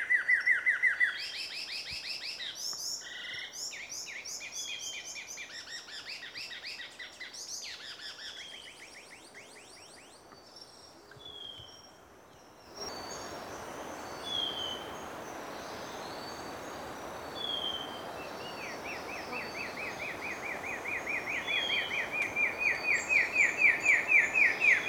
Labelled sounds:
Carmiol's Tanager (Chlorothraupis carmioli)
- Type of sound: song